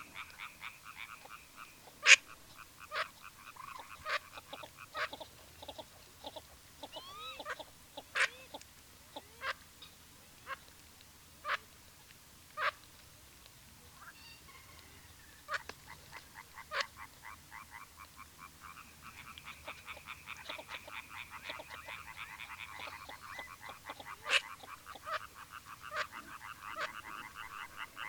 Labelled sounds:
Northern Shoveler (Spatula clypeata)
- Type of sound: song